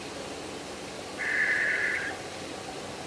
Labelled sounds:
Western Barn Owl (Tyto alba)
- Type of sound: call, flight call, nocturnal flight call
- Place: Great Britain (near Meppershall), Central Bedfordshire, England, United Kingdom
- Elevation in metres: 70
- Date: 2020-05-07 23:10
- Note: Recorder runs all night. No modification to recording but 300Hz low-cut filter set on recorder. This bird was seen as it flew over my garden